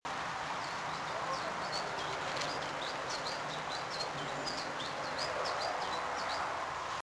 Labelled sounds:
Common Chiffchaff (Phylloscopus collybita)
- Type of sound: song
- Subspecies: tristis
- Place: Payerne (Etangs du Vernez de Chaux), Switzerland
- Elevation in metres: 450
- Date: 2010-11-03 12:00